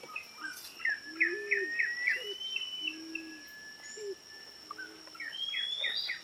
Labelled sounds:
Scaled Pigeon (Patagioenas speciosa)
- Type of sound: song
- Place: Sinop, Cascalheiras - Mato Grosso, Brazil
- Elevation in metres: 340
- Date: 2022-09-22 7:43